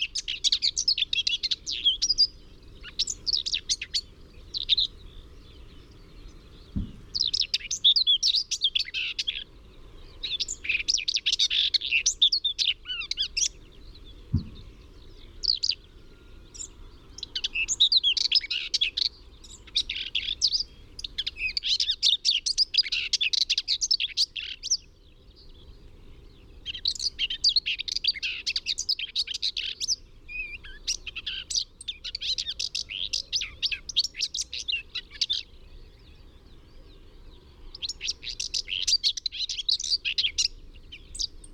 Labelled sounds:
Common Whitethroat (Curruca communis)
- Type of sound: song